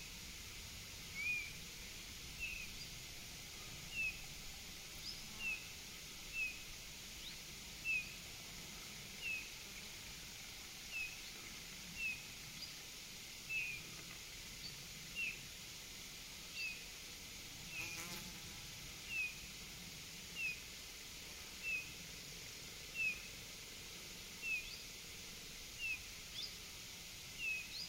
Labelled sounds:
Eurasian Bullfinch (Pyrrhula pyrrhula)
- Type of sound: call